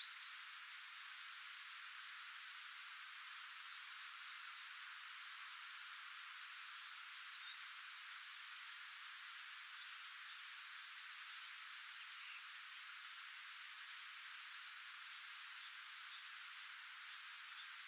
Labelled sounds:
Goldcrest (Regulus regulus)